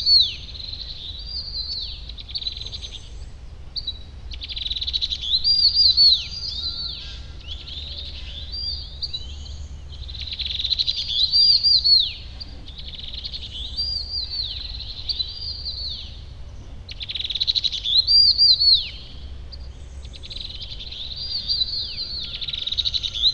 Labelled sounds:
Vinous-throated Parrotbill (Sinosuthora webbiana)
- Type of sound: song